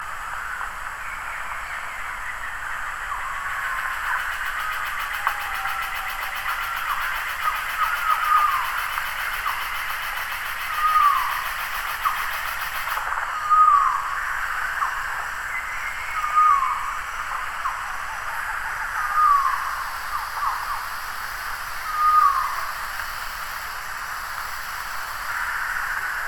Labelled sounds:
Pavonine Quetzal (Pharomachrus pavoninus)
- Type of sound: song
- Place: Gareno Lodge, Napo, Ecuador
- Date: 2006-02-17 12:00
- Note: ID certainty 100%. (Archiv. tape 192 side B track 45 seq. A)